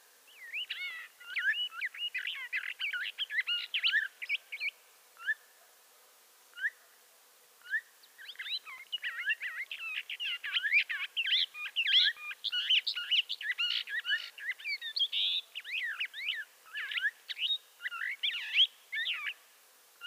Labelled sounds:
Grey Thrasher (Toxostoma cinereum)
- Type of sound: song